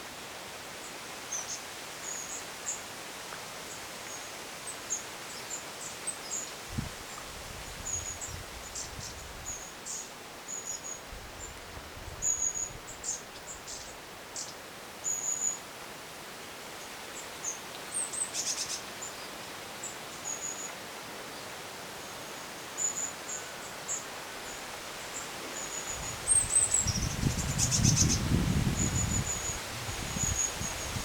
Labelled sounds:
Long-tailed Tit (Aegithalos caudatus)
- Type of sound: call